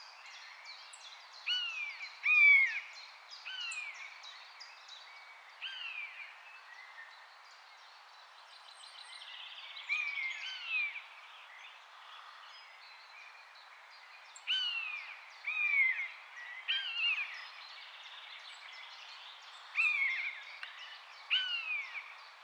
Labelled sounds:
Common Buzzard (Buteo buteo)
- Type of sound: song